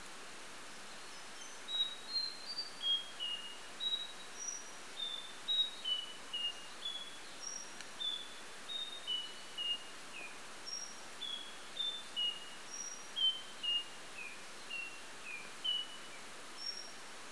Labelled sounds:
Northern Nightingale-Wren (Microcerculus philomela)
- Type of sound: song
- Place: Cockscomb Basin Wildlife Sanctuary, Stann Creek District, Belize
- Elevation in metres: 200
- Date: 2019-06-30 07:30
- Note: Unseen. Sound of creek in the background. Clear song appearing to come from canopy